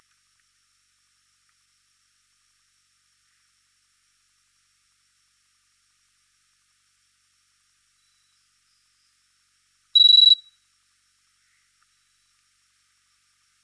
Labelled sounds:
Trellius helverseni
- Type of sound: calling song
- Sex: male
- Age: adult
- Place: Selangor, Ulu Gombak Field Study Centre, 20 km NW Kuala Lumpur, Malaysia
- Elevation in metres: 260
- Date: 1984-02-29
- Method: studio recording
- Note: Filename: phhe8401.wav; tape no.: U35/84g; vor Weibchen; zuerst calling song, dann courtship song und bergangsformen; auch kratzender Gesang mit nur wenig hochgestellten Elytren (sonst 70-80 Grad zum Koerper)